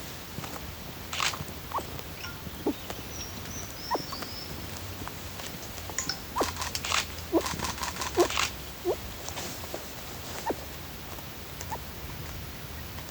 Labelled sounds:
Mikado Pheasant (Syrmaticus mikado)
- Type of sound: call